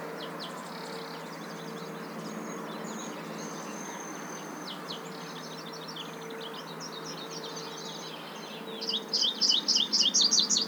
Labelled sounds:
MacGillivray's Warbler (Geothlypis tolmiei)
- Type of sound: song